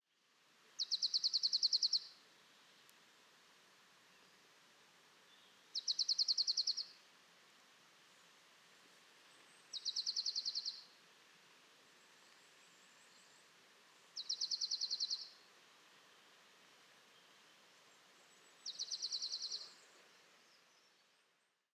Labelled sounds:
Marsh Tit (Poecile palustris)
- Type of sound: song
- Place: Lac Blanc 1200 (Col du Calvaire) (near Le Bonhomme), Haut-Rhin, Grand Est, France
- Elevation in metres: 1100
- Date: 2023-04-05 11:00